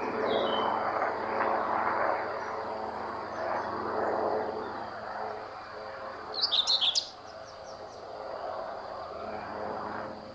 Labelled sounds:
Common Whitethroat (Curruca communis)